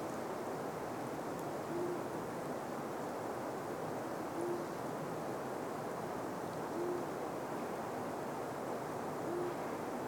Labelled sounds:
Long-eared Owl (Asio otus)
- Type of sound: song